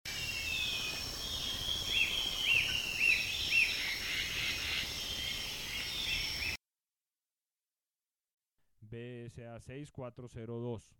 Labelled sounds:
Pearly Antshrike (Megastictus margaritatus)
- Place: PNN Chiribiquete, cunaré- Amú, Colombia
- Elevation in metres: 350
- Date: 2001-01-02